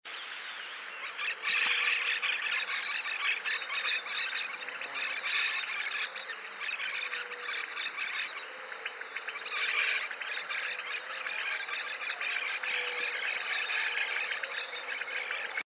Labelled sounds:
White-winged Parakeet (Brotogeris versicolurus)
- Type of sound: flight call
- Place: Igarapé do Franquinho, Ilha do Bailique, Arquipélago do Bailique, Macapá, Amapá, Brazil
- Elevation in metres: 10
- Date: 1996-11-16 7:00